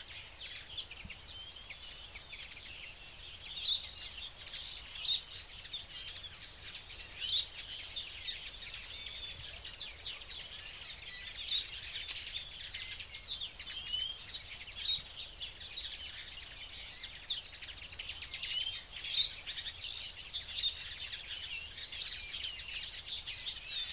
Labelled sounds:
Common Linnet (Linaria cannabina)